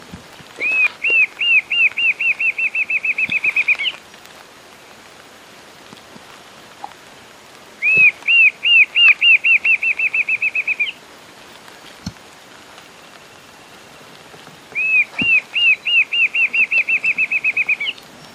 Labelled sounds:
Rufous-capped Antshrike (Thamnophilus ruficapillus)
- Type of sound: song
- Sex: male
- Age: adult
- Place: Bagé, State of Rio Grande do Sul, Brazil
- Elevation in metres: 240
- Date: 2021-11-07 9:44